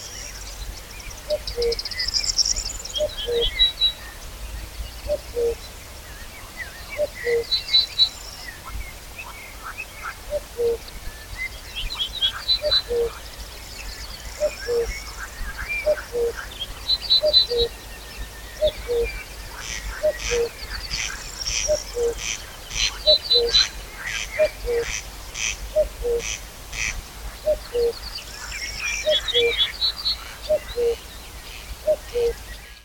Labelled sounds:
Common Cuckoo (Cuculus canorus)
- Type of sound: song